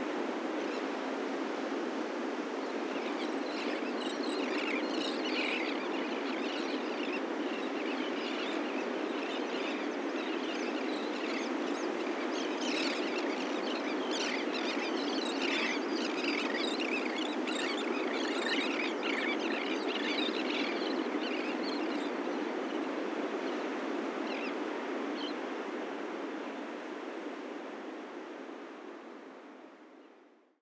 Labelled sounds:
Elegant Tern (Thalasseus elegans)